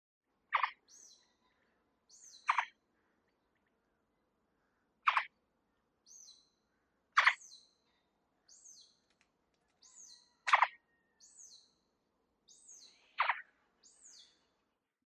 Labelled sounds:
Western Marsh Harrier (Circus aeruginosus)
- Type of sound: begging call, call, flight call, song
- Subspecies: aeruginosus
- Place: Kiskunhalas, Kiskunhalas District, Bács-Kiskun, Hungary
- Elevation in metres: 130
- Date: 2020-08-13 09:00